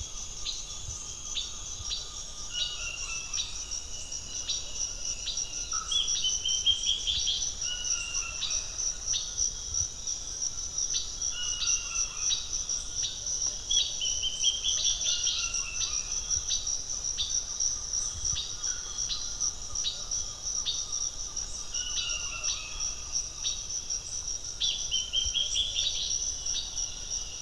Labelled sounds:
Guianan Warbling Antbird (Hypocnemis cantator)
- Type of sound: song